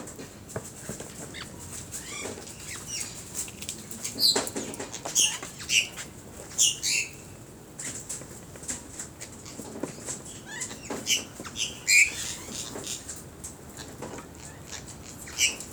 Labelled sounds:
Australian White Ibis (Threskiornis molucca)
- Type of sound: call